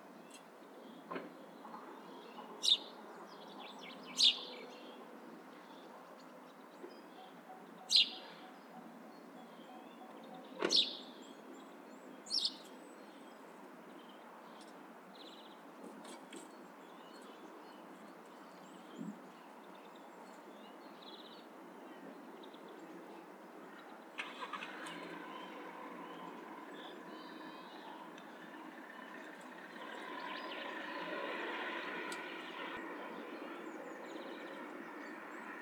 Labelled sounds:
House Sparrow (Passer domesticus)
- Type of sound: call